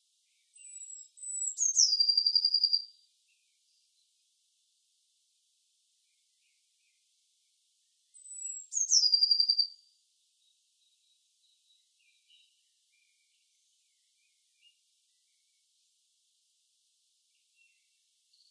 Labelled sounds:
Eurasian Blue Tit (Cyanistes caeruleus)
- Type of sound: song